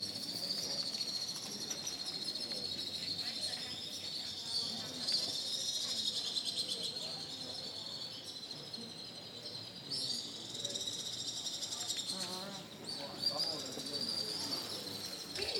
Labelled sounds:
Alpine Swift (Tachymarptis melba)
- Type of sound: flight call
- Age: adult
- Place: Longobucco, Provincia di Cosenza, Calabria, Italy
- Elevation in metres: 800
- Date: 2023-07-06 08:55